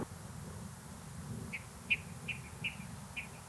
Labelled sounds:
Water Rail (Rallus aquaticus)
- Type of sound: nocturnal flight call
- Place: Arrondissement Brugge (near Brugge), West-Vlaanderen, Vlaams Gewest, Belgium
- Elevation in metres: 10
- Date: 2024-03-25 21:30